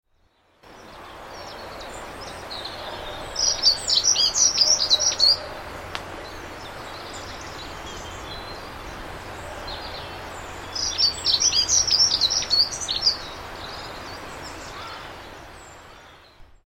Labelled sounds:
Dunnock (Prunella modularis)
- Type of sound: song
- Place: Sisalde, Ames, A Coruña, Galicia, Spain
- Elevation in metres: 30
- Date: 2021-02-10 14:00